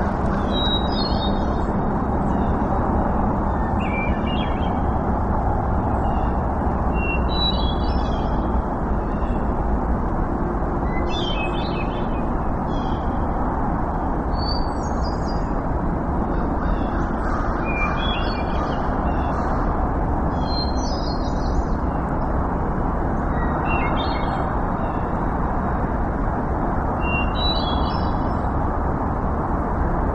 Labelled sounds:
Hermit Thrush (Catharus guttatus)
- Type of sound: song